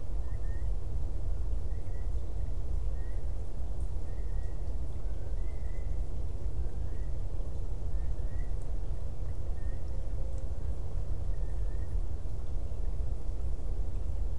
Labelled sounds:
Eurasian Curlew (Numenius arquata)
- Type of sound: nocturnal flight call